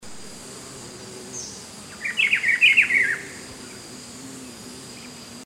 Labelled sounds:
Rufous-browed Peppershrike (Cyclarhis gujanensis)
- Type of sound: song
- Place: Argentina Jujuy: 4 km WNW monolith in PN Calilegua, Argentina
- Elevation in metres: 1500
- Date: 2000-02-06 08:15